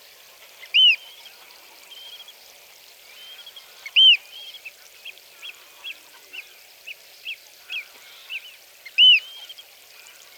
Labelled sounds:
Eurasian Oystercatcher (Haematopus ostralegus)
- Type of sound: call
- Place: Nordfriesland (near Vollerwiek), Schleswig-Holstein, Germany
- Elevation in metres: 0
- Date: 2023-08-21 21:00